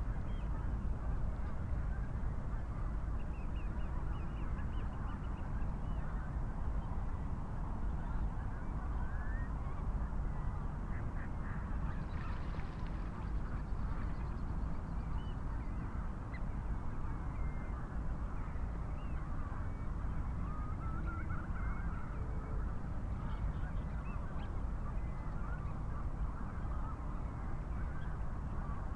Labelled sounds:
Pink-footed Goose (Anser brachyrhynchus)